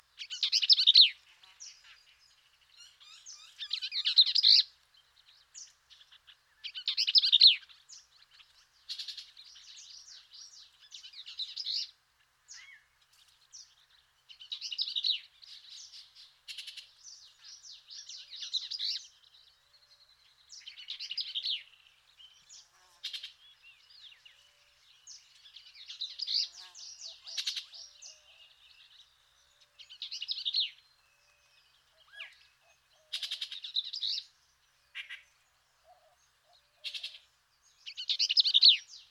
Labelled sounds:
Bell's Vireo (Vireo bellii)
- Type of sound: alarm call, flight call
- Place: Salina, Sinaloa, Mexico
- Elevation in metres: 0
- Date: 2020-06-27 08:00